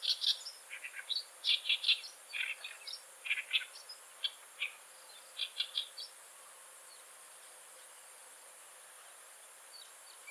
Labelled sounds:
Oriental Reed Warbler (Acrocephalus orientalis)
- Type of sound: song